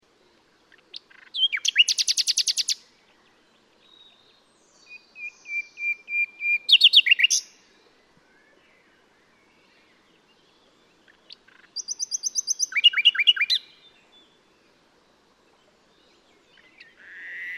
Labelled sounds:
Common Nightingale (Luscinia megarhynchos)
- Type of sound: song
- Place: Abrera, El Baix Llobregat, Catalunya, Spain
- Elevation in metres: 100
- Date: 2021-05-30 10:00